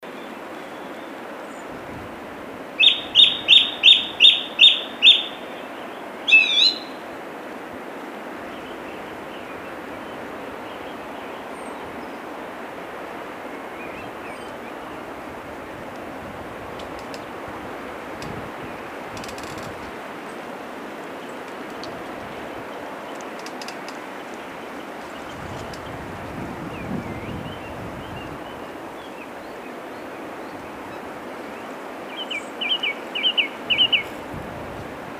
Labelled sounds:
Song Thrush (Turdus philomelos)
- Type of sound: song
- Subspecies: clarkei
- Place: Wassenaarse Slag, Wassenaar, Zuid-Holland, Netherlands
- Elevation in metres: 5
- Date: 2010-04-12 20:54